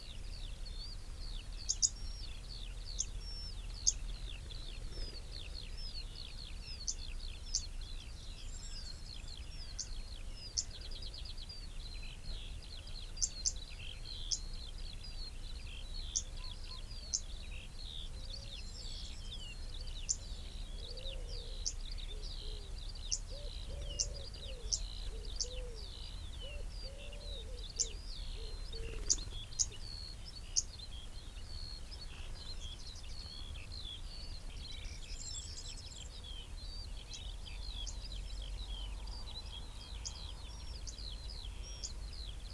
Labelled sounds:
Corn Bunting (Emberiza calandra)
- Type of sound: call
- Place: Ryedale District (near West Lutton), North Yorkshire, England, United Kingdom
- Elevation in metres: 120
- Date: 2018-07-13 05:39